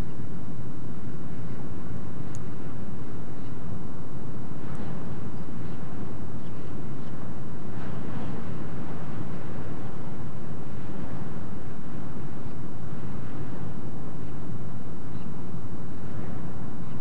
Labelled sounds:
Common Snipe (Gallinago gallinago)
- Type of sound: nocturnal flight call